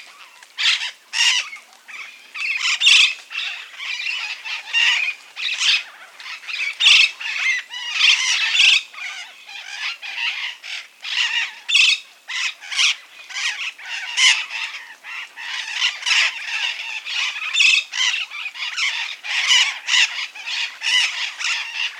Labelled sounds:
Slender-billed Parakeet (Enicognathus leptorhynchus)